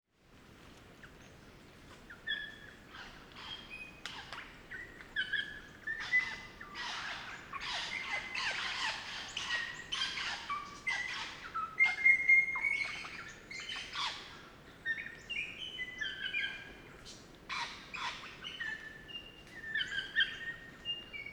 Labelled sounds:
Crimson Rosella (Platycercus elegans)
- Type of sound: call, song
- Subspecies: elegans
- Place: Gloucester Tops, New South Wales, Australia
- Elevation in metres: 1200
- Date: 2021-03-06 14:30